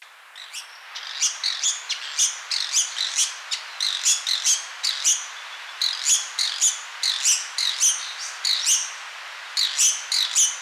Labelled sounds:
Crested Ant Tanager (Habia cristata)
- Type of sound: song
- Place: Corredor biológico Pavas-Laureles, Vereda Cruces, Filandia, Quindío, Colombia
- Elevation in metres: 1970
- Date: 2008-01-18 11:25
- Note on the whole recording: Five birds in a mixed bird flock. ID accurancy: 100%. Habitat: Understory to subcanopy of low montane forest near to stream. Weather: Sunny and clear sky. Code: OHM022B_2229 Habia cristata. Equipment: Marantz PMD 222 with Sennheiser ME 66, TDK 60 SA-II